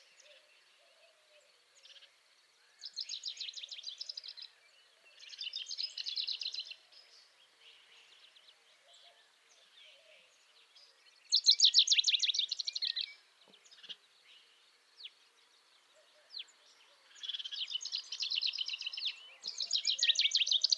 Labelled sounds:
Rufous-crowned Sparrow (Aimophila ruficeps)
- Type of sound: song